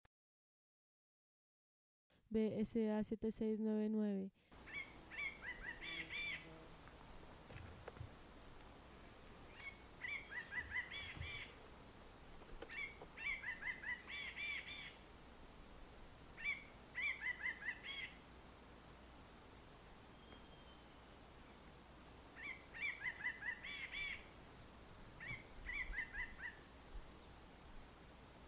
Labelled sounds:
Southern Mountain Cacique (Cacicus chrysonotus)